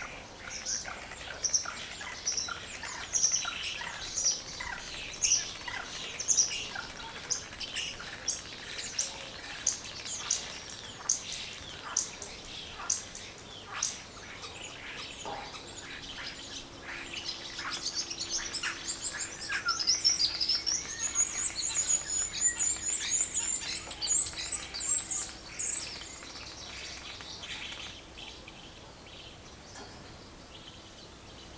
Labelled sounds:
Common Starling (Sturnus vulgaris)